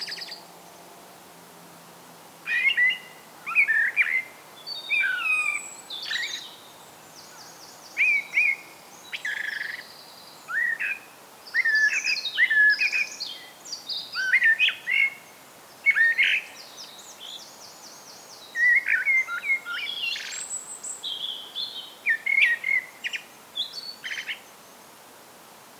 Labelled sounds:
Common Blackbird (Turdus merula)
- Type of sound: song